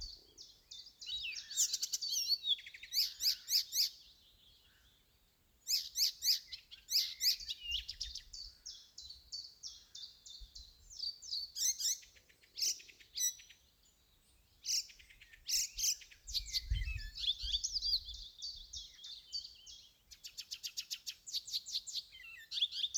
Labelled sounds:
Icterine Warbler (Hippolais icterina)
- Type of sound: song